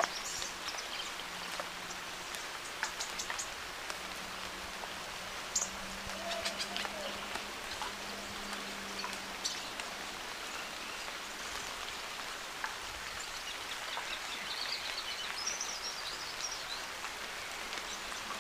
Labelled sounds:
Large Scrubwren (Sericornis nouhuysi)
- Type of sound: call